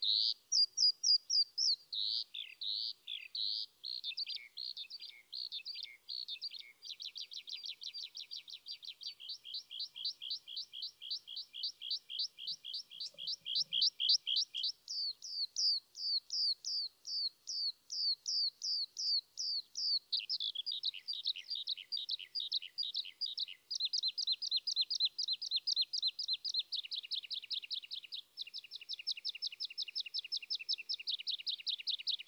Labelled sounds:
Oriental Skylark (Alauda gulgula)
- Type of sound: song